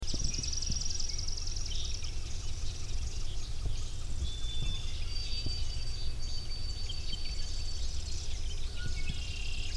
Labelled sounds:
White-throated Sparrow (Zonotrichia albicollis)
- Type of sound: call
- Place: Wood Buffalo (near Fort McMurray), Division No. 16, Alberta, Canada
- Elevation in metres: 260
- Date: 2013-06-01 04:00